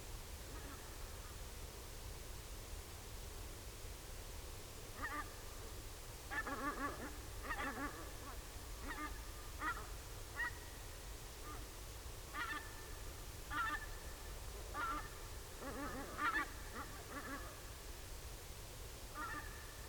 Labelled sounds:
Pink-footed Goose (Anser brachyrhynchus)
- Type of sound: nocturnal flight call